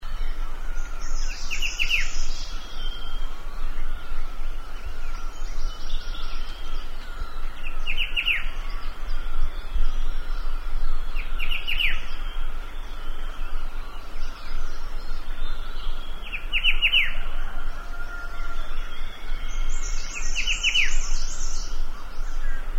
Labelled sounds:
Blyth's Shrike-babbler (Pteruthius aeralatus)
- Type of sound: song
- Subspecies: validirostris
- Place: Eaglenest Wildlife Sanctuary, Arunachal Pradesh, India
- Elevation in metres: 2150
- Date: 2011-04-17 09:00
- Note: Taxonomy of White-browed Shrike-Babbler is under review - the various taxa probably represent at least 3-4 species